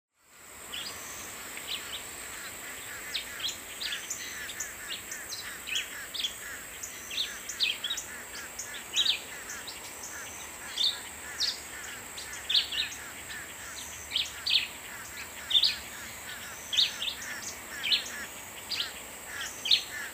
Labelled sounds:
Yellow-green Vireo (Vireo flavoviridis)
- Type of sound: song
- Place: Columbia Rd hammock, Cape Canaveral, Brevard County, Florida, United States
- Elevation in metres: 0
- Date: 2016-05-12 07:28